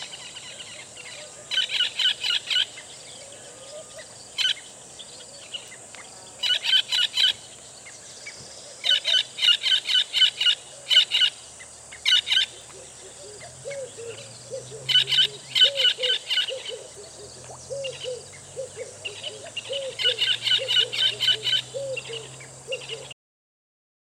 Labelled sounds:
Red-billed Buffalo Weaver (Bubalornis niger)
- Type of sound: song